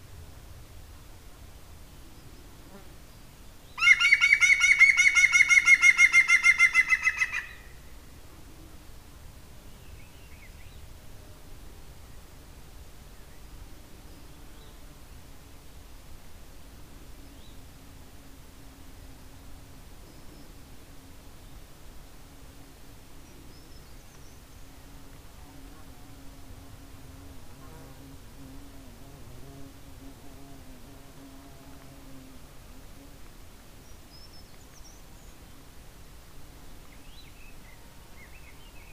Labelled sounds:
Iberian Green Woodpecker (Picus sharpei)
- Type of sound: call
- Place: Sierra de Segura, Jaén, Andalucía, Spain
- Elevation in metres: 1600
- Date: 2020-05-03 19:30